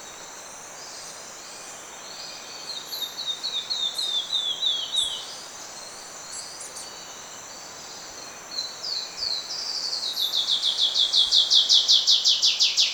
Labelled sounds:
Buff-rumped Warbler (Myiothlypis fulvicauda)
- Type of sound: song